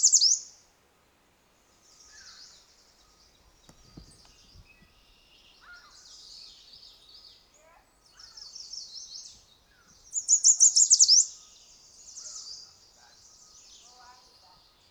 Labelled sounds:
American Yellow Warbler (Setophaga aestiva)